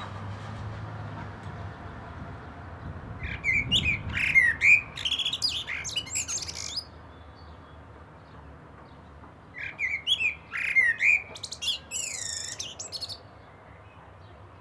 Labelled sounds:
Common Blackbird (Turdus merula)
- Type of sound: song